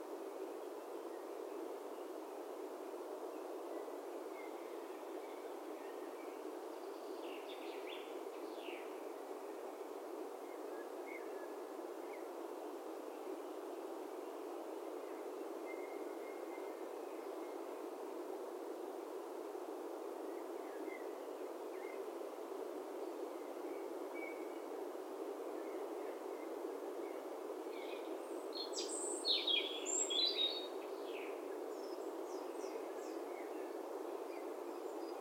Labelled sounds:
European Robin (Erithacus rubecula)
- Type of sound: song